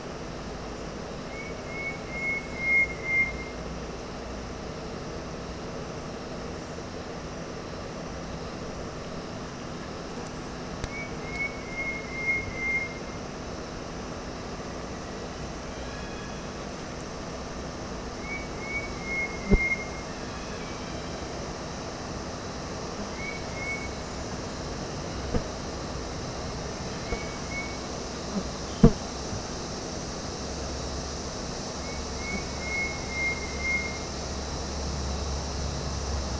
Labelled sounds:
Shining Flycatcher (Myiagra alecto)
- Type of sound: song
- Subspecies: chalybeocephala
- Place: Walindi Plantation Resort, West New Britain Province, Papua New Guinea
- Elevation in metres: 0
- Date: 2015-04-14 16:30